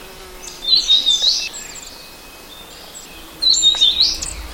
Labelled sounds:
Grey-headed Canary-flycatcher (Culicicapa ceylonensis)
- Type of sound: song
- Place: Erlangshan, Sichuan, China
- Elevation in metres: 2600
- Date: 2015-06-08 10:30